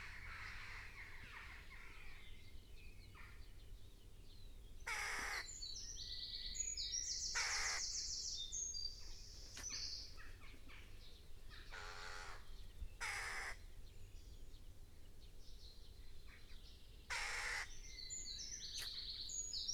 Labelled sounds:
Western Jackdaw (Coloeus monedula)
- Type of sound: call